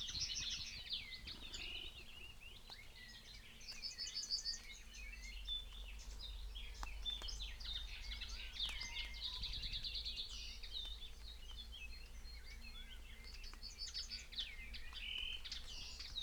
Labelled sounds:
Eurasian Blackcap (Sylvia atricapilla)